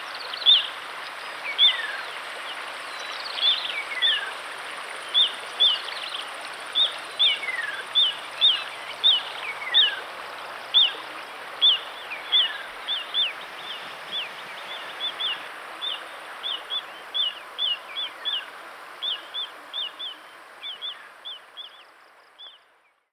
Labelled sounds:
Little Ringed Plover (Charadrius dubius)